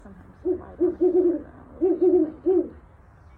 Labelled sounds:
Great Horned Owl (Bubo virginianus)
- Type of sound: alarm call
- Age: adult
- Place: Long Island (near Glen Head), Nassau County, New York, United States
- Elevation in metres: 30
- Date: 2021-10-03 15:30